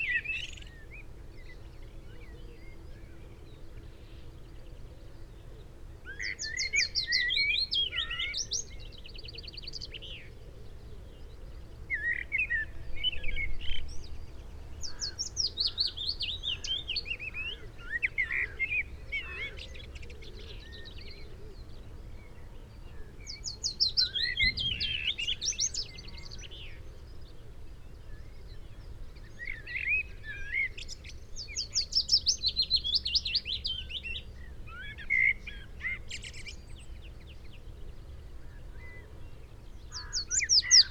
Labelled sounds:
Willow Warbler (Phylloscopus trochilus)
- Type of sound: song